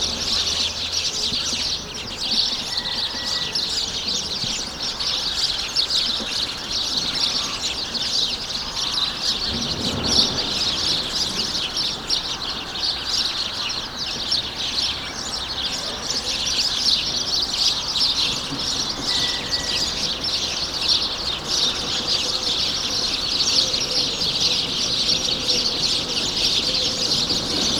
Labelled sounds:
House Sparrow (Passer domesticus)